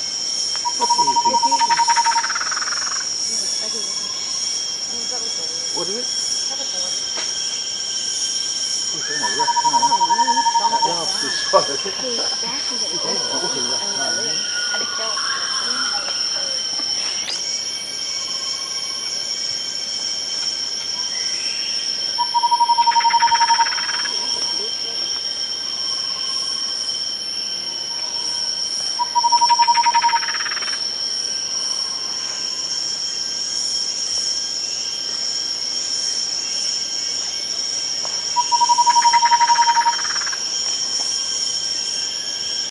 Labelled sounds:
Grey-hooded Babbler (Cyanoderma bicolor)